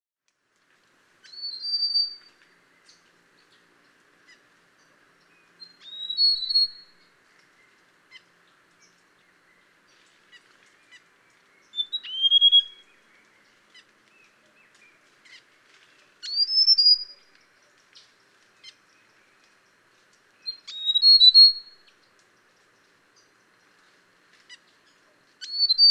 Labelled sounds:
Mountain Tailorbird (Phyllergates cucullatus)
- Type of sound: song
- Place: Mount Kinabalu lower slopes, Mempening trail, Sabah, Borneo, Malaysia
- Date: 2017-02-03 11:00